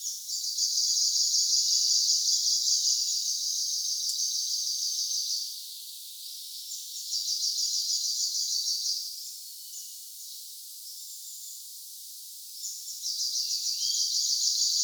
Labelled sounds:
Chapin's Apalis (Apalis chapini)
- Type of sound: song
- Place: Nyamigado camp (and day trips from here), Mafwemiro forest, Mpwapwa, Dodoma Region, Tanzania
- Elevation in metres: 1996
- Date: 2019-06-16 06:39
- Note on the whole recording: Volume increase and an an aggressive high pass applied using Audacity